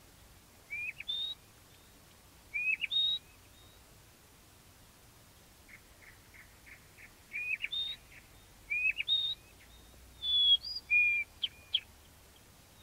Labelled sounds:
Blyth's Reed Warbler (Acrocephalus dumetorum)